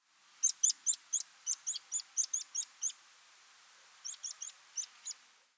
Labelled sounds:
Meadow Pipit (Anthus pratensis)
- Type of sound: flight call
- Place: Trizac, Cantal, Auvergne-Rhône-Alpes, France
- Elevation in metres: 1200
- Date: 2017-08-29 13:10
- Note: High-pass filtered (1000Hz, 24dB)